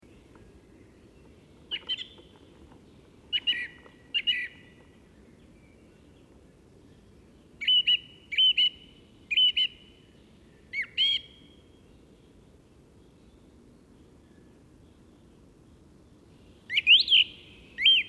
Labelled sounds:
Song Thrush (Turdus philomelos)
- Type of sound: song
- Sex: male
- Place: Zielonka Forest Landscape Park (near Zielonka), Wielkopolskie Voivodeship, Poland
- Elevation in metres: 120
- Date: 2014-04-03 07:30
- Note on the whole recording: habitat: temperate coniferous forest Different bird than from XC172333. It was singing about 200 meters from it